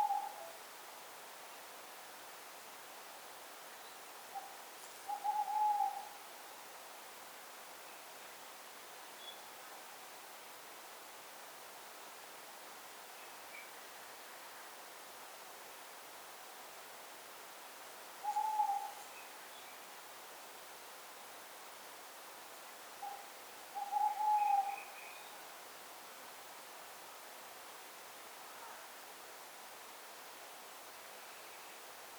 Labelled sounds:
Tawny Owl (Strix aluco)